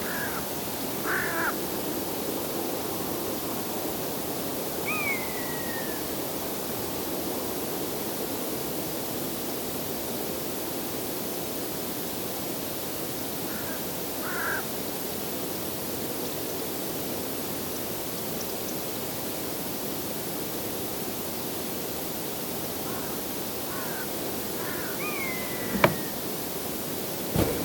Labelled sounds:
Common Buzzard (Buteo buteo)
- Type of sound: call